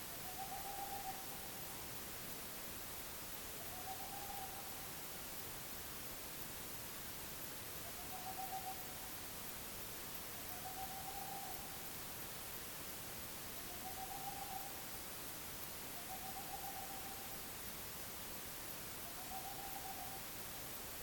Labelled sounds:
Boreal Owl (Aegolius funereus)